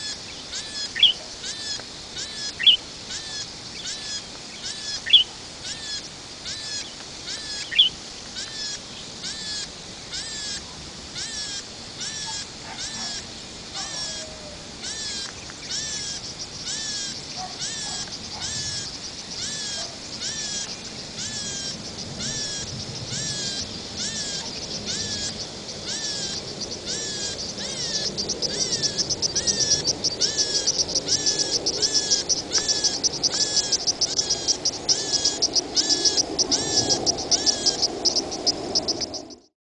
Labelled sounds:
Golden-headed Cisticola (Cisticola exilis)
- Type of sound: song